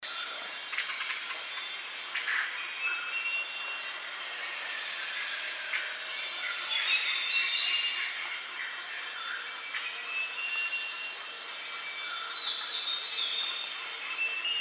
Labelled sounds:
Cabanis's Greenbul (Phyllastrephus cabanisi)
- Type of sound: call
- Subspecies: sucosus
- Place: Zimmerman Plot, Kakamega Forest, Kenya
- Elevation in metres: 1600
- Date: 2018-11-23 06:41